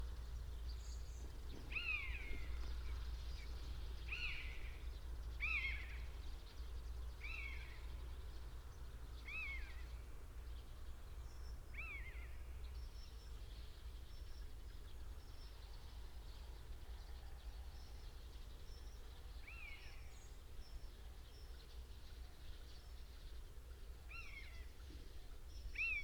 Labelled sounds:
Common Buzzard (Buteo buteo)
- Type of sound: call, flight call
- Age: adult
- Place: Ryedale District (near West Lutton), North Yorkshire, England, United Kingdom
- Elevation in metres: 110
- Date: 2020-11-25 08:40
- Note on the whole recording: Buzzard call ... dpa 4060s in parabolic to MixPre3 ... not edited ... background noise